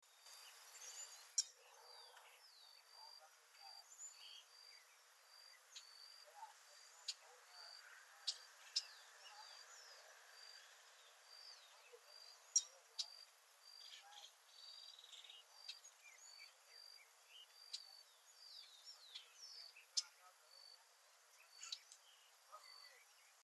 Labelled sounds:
Red-winged Blackbird (Agelaius phoeniceus)
- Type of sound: call
- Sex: male
- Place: Quebrada Estero, El Porvenir, San Ramón, San Ramón, Provincia de Alajuela, Costa Rica
- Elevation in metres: 1100
- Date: 2018-08-03 12:30